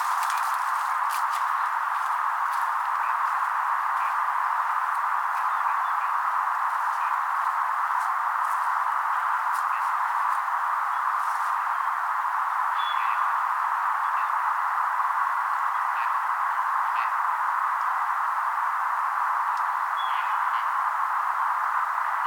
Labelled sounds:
Gadwall (Mareca strepera)